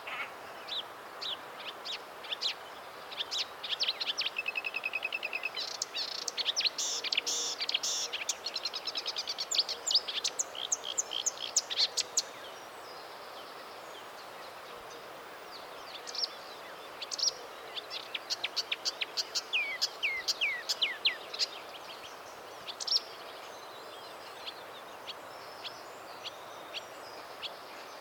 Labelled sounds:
Marsh Warbler (Acrocephalus palustris)
- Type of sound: song